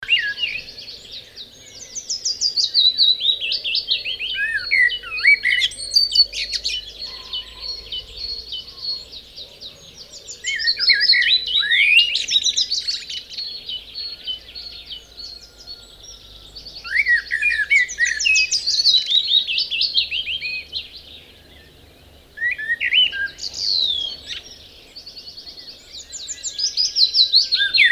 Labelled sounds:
Willow Warbler (Phylloscopus trochilus)
- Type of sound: song
- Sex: male
- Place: Ryedale District (near West Lutton), North Yorkshire, England, United Kingdom
- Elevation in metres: 100
- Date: 2010-05-18 06:00
- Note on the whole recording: Willow warbler singing ... almost a duet witha blackbird ... bird scarers in evidence ... and a very distant cuckoo